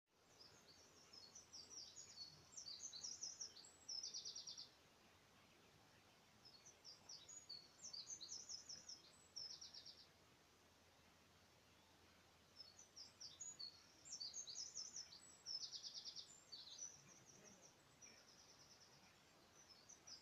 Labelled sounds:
Eurasian Wren (Troglodytes troglodytes)
- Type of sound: Song
- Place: Saint-Quay-Portrieux, Côtes-d'Armor, Bretagne, France
- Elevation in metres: 40
- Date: 2017-03-30 08:00